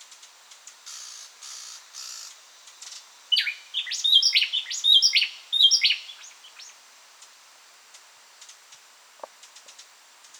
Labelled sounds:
Riverside Wren (Cantorchilus semibadius)